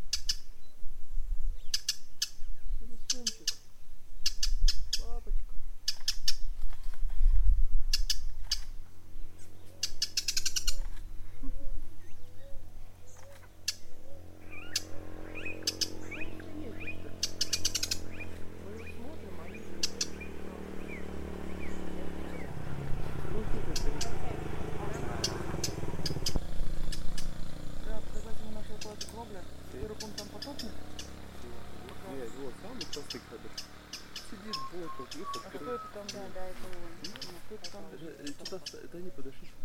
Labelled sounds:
Niceforo's Wren (Thryophilus nicefori)
- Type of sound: call